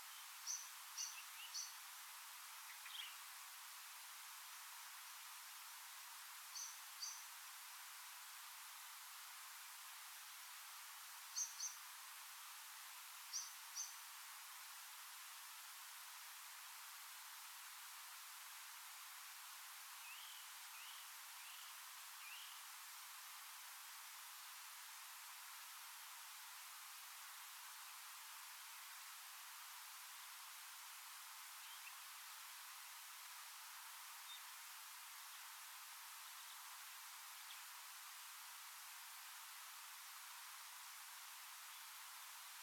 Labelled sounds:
Common Blackbird (Turdus merula)